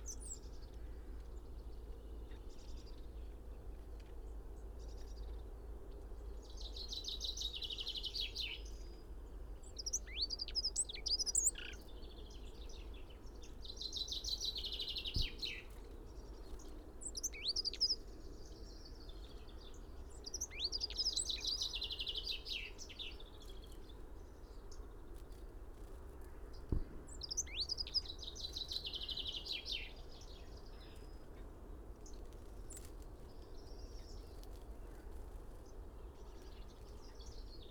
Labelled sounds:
Dunnock (Prunella modularis)
- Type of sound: song